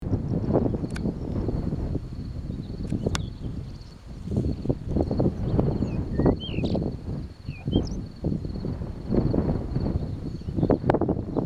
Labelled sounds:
Whinchat (Saxicola rubetra)
- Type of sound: song
- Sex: male
- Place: Toky, Pidvolochys'kyi district, Ternopil's'ka oblast, Ukraine
- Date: 2020-05-17 19:15